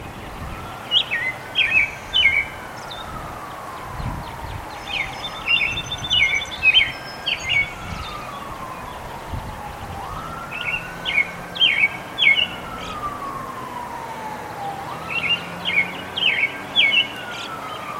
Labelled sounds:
American Robin (Turdus migratorius)
- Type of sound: song
- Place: Green Township (near Cincinnati), Hamilton County, Ohio, United States
- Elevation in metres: 260
- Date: 2023-05-11 09:54